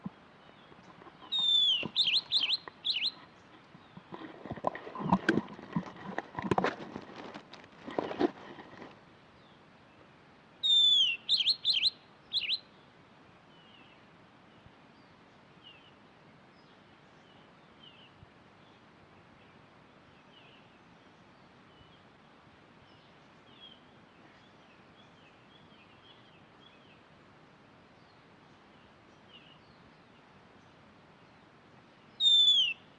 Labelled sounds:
White-throated Wren-Babbler (Napothera pasquieri)
- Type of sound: call, song
- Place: Bản Bo, Tam Đường, Lai Châu, Vietnam
- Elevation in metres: 2300
- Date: 2003-01-26 07:45
- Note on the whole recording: started singing (2 song types!) when playing Ward's Trogon pre-recorded song...! Calls near end of recording. Exact location was where you start climbing Fan Si Pan, close to the stream near the basecamp (at that time)